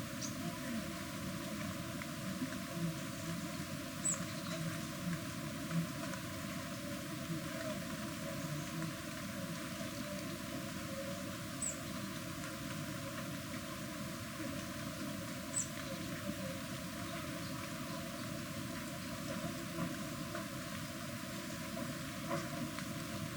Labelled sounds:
Common Blackbird (Turdus merula)